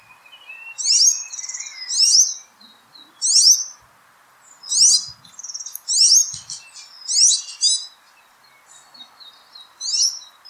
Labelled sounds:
European Serin (Serinus serinus)
- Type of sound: call
- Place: Tenões, Braga, Portugal
- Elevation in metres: 220
- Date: 2023-04-09 19:22